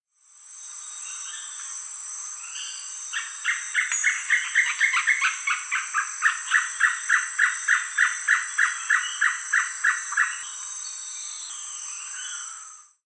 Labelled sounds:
Bamboo Foliage-gleaner (Anabazenops dorsalis)
- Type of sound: song
- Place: Amazon Manu Lodge, Madre de Dios, Peru
- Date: 2009-07-23 09:00
- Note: ID certainty 100%. (Archiv. tape 543 side A track 144 seq. A)